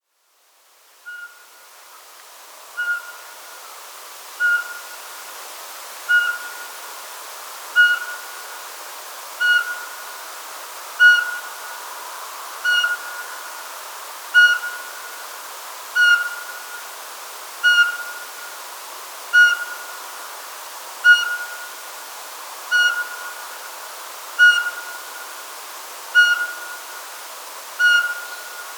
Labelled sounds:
Eurasian Pygmy Owl (Glaucidium passerinum)
- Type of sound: song
- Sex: female, male
- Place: Tromsdalen, Verdal, Nord-Trøndelag, Norway
- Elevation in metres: 260
- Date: 2017-01-27 16:30
- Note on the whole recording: What I presume is the female calls along